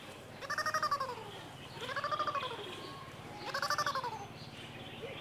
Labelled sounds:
Mourning Collared Dove (Streptopelia decipiens)
- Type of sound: call
- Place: Kataba1 (near Diannah), Bignona, Région de Ziguinchor, Senegal
- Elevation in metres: 0
- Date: 2023-12-13 16:00
- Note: Calls of two birds. First bird calls 1 & 3 second bird call 2. +6 dB